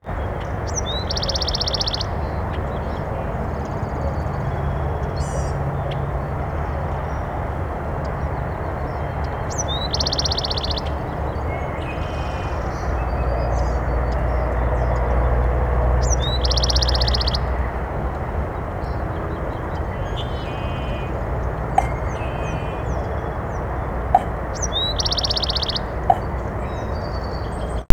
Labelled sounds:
Bewick's Wren (Thryomanes bewickii)
- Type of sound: song
- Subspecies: mexicanus
- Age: adult
- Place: Parque Ecológico de Xochimilco, Mexico
- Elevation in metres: 2200
- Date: 2024-02-10 09:30